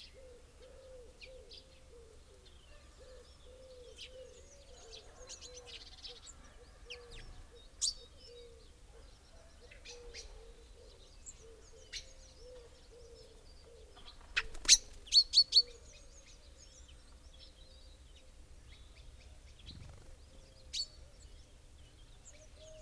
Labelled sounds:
Common Chaffinch (Fringilla coelebs)
- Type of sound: call